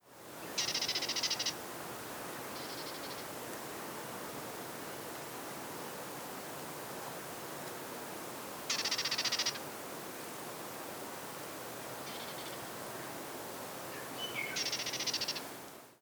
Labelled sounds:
Desert Whitethroat (Curruca minula)
- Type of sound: call
- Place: Minab, Hormozgan Province, Iran
- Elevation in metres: 20
- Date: 2019-12-03 11:00